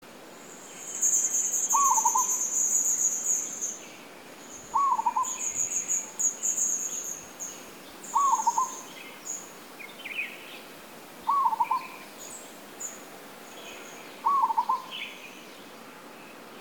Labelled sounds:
Red Fody (Foudia madagascariensis)
- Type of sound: call
- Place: Port Louis, Port Louis, Port Louis, Mauritius
- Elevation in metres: 280
- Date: 2014-10-17 08:00